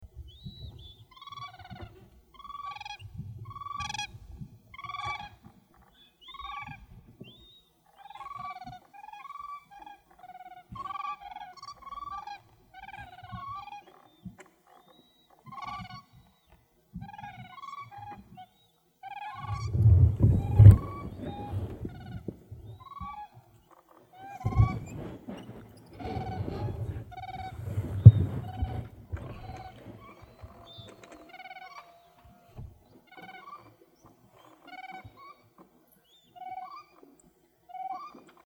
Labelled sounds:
Siberian Crane (Leucogeranus leucogeranus)
- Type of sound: call
- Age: adult
- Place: Ji Island, Nanji wetlands reserve, Jiangxi, China
- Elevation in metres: 10
- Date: 2023-01-25 09:00